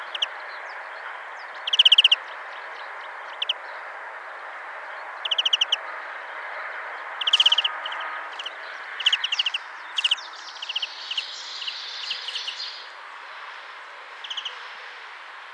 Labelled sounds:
European Greenfinch (Chloris chloris)
- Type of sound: call, flight call
- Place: Rogliano, Haute-Corse, Corse, France
- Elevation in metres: 0
- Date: 2019-04-11 21:00